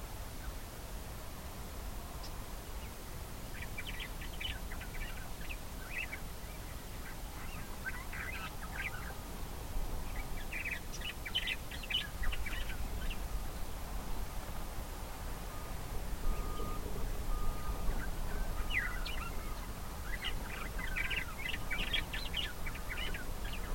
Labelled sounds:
Pale-winged Starling (Onychognathus nabouroup)
- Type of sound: call